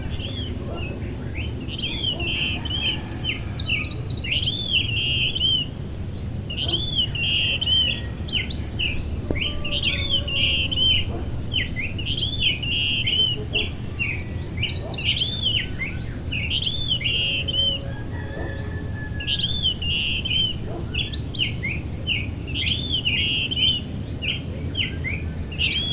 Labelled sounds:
Yellow-bellied Elaenia (Elaenia flavogaster)
- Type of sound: song
- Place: El Reodo, Copacabana, Antioquia, Colombia
- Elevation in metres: 1600
- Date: 2016-01-26 06:30